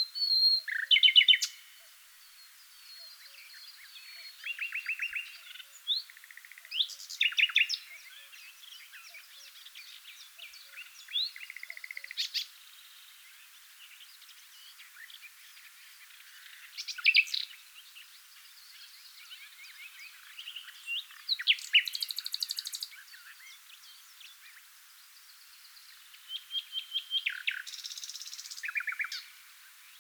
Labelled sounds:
Common Nightingale (Luscinia megarhynchos)
- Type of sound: song